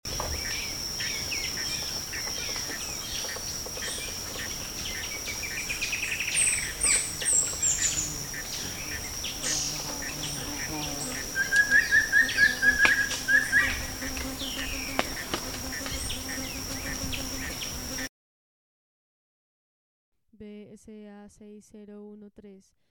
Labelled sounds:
Pygmy Antwren (Myrmotherula brachyura)
- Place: PNN Chiribiquete, cunaré- Amú, Colombia
- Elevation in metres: 350
- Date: 2001-01-02